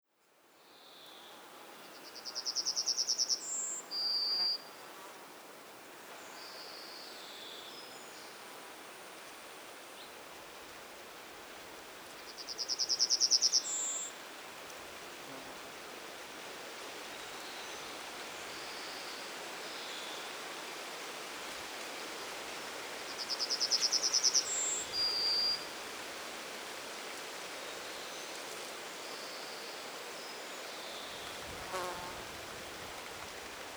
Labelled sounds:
Yellowhammer (Emberiza citrinella)
- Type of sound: song
- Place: Naturpark Stromberg-Heuchelberg, Baden-Württemberg, Germany
- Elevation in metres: 280
- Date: 2015-07-12
- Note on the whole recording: Dialect XlB. Orchard surrounded by forest and farmland. Late morning